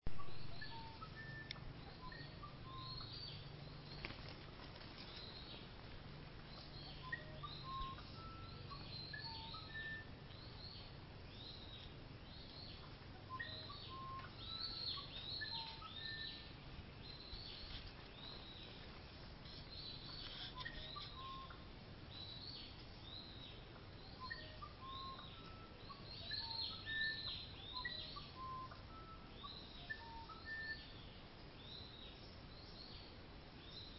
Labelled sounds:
Musician Wren (Cyphorhinus arada)
- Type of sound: song
- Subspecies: modulator
- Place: Mâncio Lima, Acre - Arie Japiim Pentecoste, Brazil
- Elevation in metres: 180
- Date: 2013-06-27 16:30